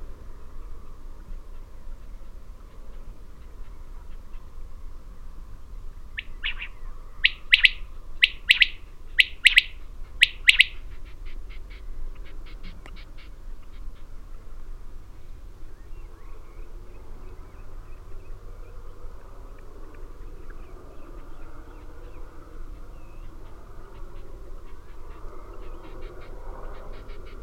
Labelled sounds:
Common Quail (Coturnix coturnix)
- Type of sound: call